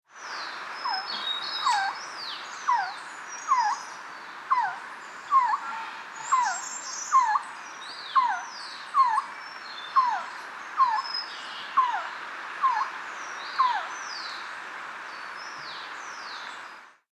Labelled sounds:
Resplendent Quetzal (Pharomachrus mocinno)
- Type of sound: song
- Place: Mirador de Quetzales, km70 Cerro de la Muerte, San José, Costa Rica
- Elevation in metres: 2750
- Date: 2010-03-18 11:30